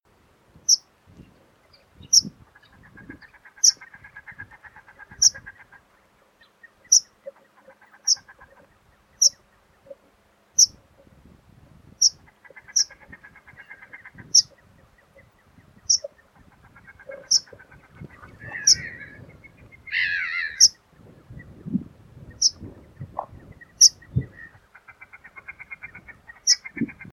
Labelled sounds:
Meadow Pipit (Anthus pratensis)
- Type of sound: Think it is a call, call
- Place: Strandbadens kusthed Nature Reserve in Strandbaden, Skåne, Sweden
- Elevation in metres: 0
- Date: 2018-07-24 12:00
- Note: Recorded with my ZOOM H5 Handy Recorder Bird watching at Strandbadens kusthed Nature reserve and this Pipit is sitting in the bushes Picture 1